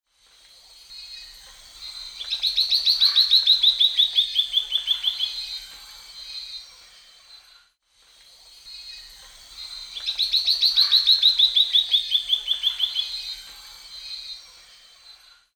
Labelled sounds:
Scaly-throated Leaftosser (Sclerurus guatemalensis)
- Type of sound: song
- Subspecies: salvini
- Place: Esmeraldas: Guadual, Río Cayapas, Ecuador
- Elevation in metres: 60
- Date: 1998-08-19